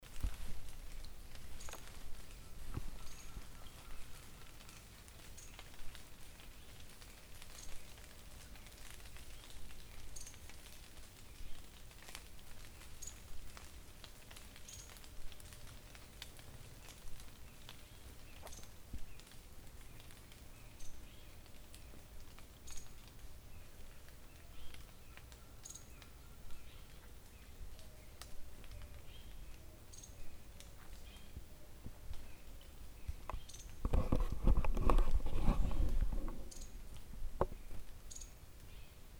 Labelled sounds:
Mottled Piculet (Picumnus nebulosus)
- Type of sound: call
- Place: Prefectura de Garabí, Corrientes, Argentina
- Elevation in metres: 60
- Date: 2011-07-22 18:00